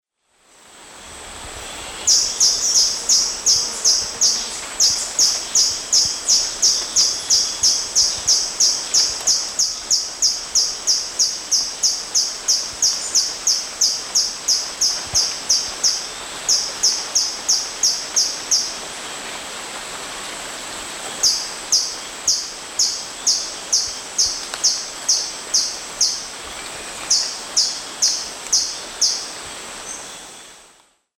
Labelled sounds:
Black-headed Tody-Flycatcher (Todirostrum nigriceps)
- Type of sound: agitated song
- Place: Pichincha: NW of Pedro Vicente Maldonado, Ecuador
- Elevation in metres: 500